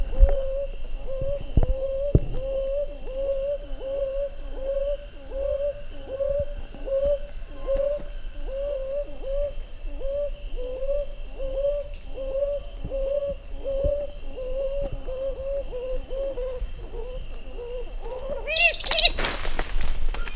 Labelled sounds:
Brown Hawk-Owl (Ninox scutulata)
- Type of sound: call, duet
- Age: adult
- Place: Railway colony Palakkad, India
- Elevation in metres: 100
- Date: 2022-12-03 22:00
- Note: Moonlit night. 21:50 Two individuals calling together. Toward the last part, a high intensity call is heard which was uttered by one of the two birds while fighting each other